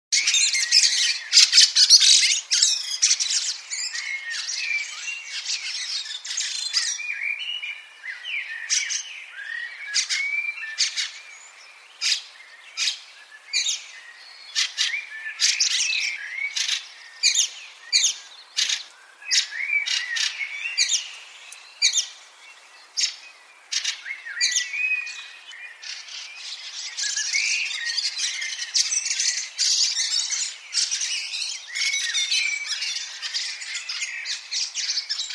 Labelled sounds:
Fieldfare (Turdus pilaris)
- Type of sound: call, song, flugruf
- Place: Hofstetten near Landsberg, Upper Bavaria, Bavaria, Germany
- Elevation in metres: 700
- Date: 2015-04-13 05:41